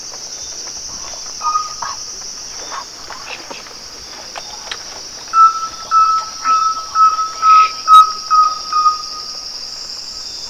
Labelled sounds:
Rusty-belted Tapaculo (Liosceles thoracicus)
- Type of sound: song
- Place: Sacha Lodge, Rio Napo, Orellana, Ecuador
- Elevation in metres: 250
- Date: 1998-03-04